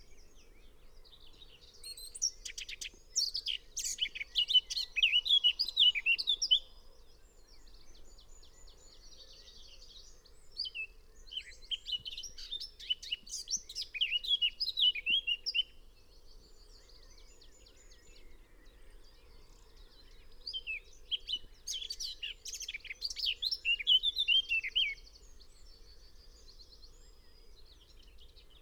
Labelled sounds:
Eurasian Blackcap (Sylvia atricapilla)
- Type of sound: song
- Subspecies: atricapilla
- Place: Ryedale District (near Helperthorpe), North Yorkshire, England, United Kingdom
- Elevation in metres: 80
- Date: 2023-05-17 07:12